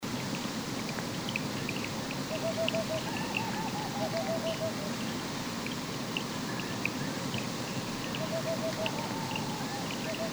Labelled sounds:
White-throated Screech Owl (Megascops albogularis)
- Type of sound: duet, song
- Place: Cochabamba: Tambo Pata (Incachaca), Bolivia
- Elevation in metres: 2900
- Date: 1984-01-07